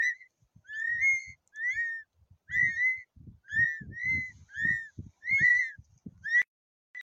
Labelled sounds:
Houbara Bustard (Chlamydotis undulata)
- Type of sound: alarm call
- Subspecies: undulata
- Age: juvenile
- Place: Naama, Naama, Naâma Province, Algeria
- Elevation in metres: 1191
- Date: 2021-04-21 06:30
- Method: field recording, in the hand